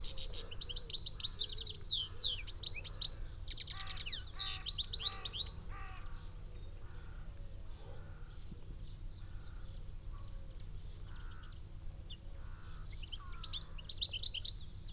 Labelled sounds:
European Goldfinch (Carduelis carduelis)
- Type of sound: call, flight call, song
- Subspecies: carduelis
- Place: Ryedale District, (near Weaverthorpe), North Yorkshire, England, United Kingdom
- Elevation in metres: 90
- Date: 2019-07-29 06:05